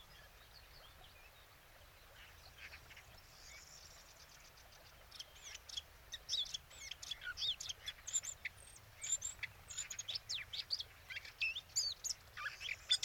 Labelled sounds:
Eurasian Blackcap (Sylvia atricapilla)
- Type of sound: song